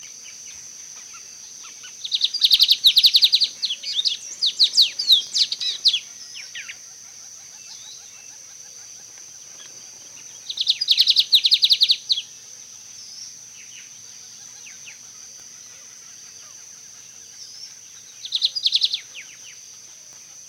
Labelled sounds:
Lesson's Seedeater (Sporophila bouvronides)
- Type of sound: song
- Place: Canoabo area, Carabobo, Venezuela
- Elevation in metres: 200
- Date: 2002-08-10 07:30
- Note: ID certainty 100%. (Archiv. tape 160 side A track 30 seq. A)